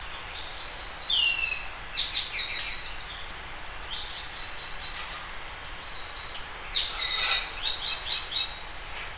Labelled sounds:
Carib Grackle (Quiscalus lugubris)
- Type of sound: call
- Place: Morrocoy NP, Falcon, Venezuela
- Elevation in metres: 0
- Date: 2000-08-10 10:00
- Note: ID certainty 100%. (Archiv. tape 116 side A track 17 seq. B)